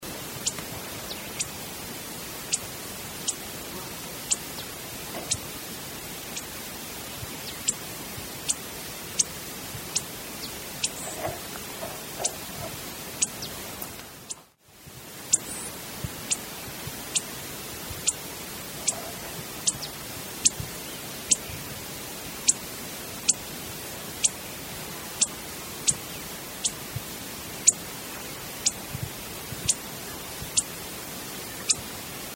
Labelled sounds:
Yellow-striped Brushfinch (Atlapetes citrinellus)
- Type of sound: call
- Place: Catamarca: between Las Juntas and La Silleta, Argentina
- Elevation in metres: 2000
- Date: 2022-11-27 07:10